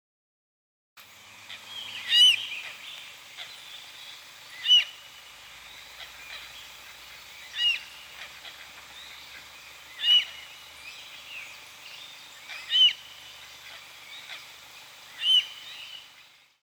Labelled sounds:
Red-gartered Coot (Fulica armillata)
- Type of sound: call
- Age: juvenile
- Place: Temuco, Cautín, Araucanía, Chile
- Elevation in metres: 120
- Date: 2023-01-07 21:30